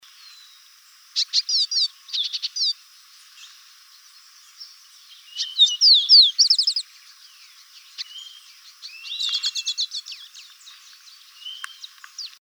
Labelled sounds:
Lesser Goldfinch (Spinus psaltria)
- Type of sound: song
- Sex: male
- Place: Predio San Miguel - Elías, Huila, Colombia
- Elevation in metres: 1300
- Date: 2022-01-08 07:30